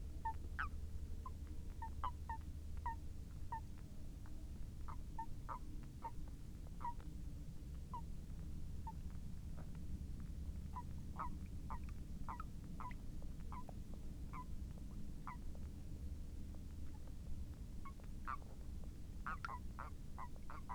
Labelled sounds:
Common Toad (Bufo bufo)
- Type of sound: advertisement call